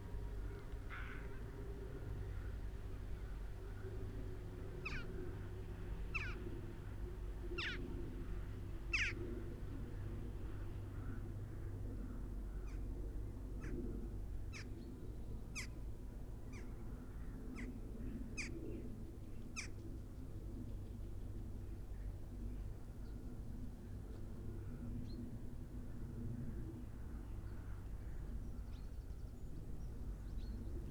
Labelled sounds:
Rook (Corvus frugilegus)